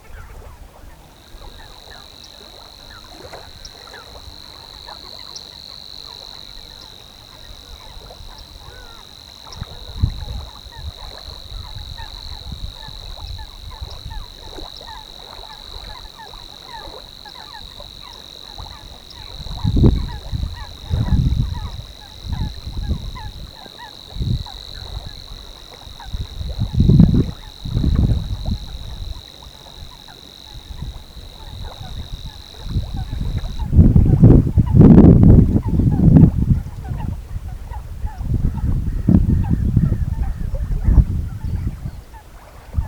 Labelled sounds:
Savi's Warbler (Locustella luscinioides)
- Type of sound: song